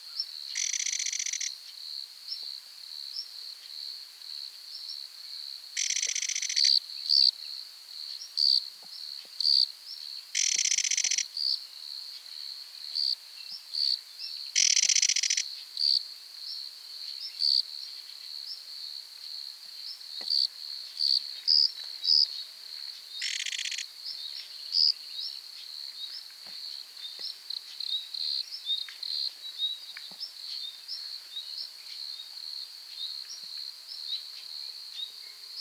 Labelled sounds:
Spectacled Warbler (Curruca conspicillata)
- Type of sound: alarm call, call, rattle call
- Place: Puimoisson, Alpes-de-Haute-Provence, Provence-Alpes-Côte d'Azur, France
- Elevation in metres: 650
- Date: 2018-06-17 06:30